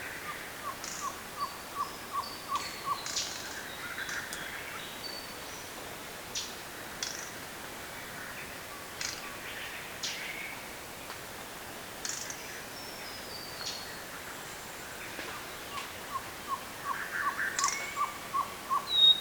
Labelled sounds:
Bar-tailed Trogon (Apaloderma vittatum)
- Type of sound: call
- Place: Suni camp, Chita Forest, southern Udzungwa Scarp, Tanzania
- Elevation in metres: 1502
- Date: 2019-07-14 07:10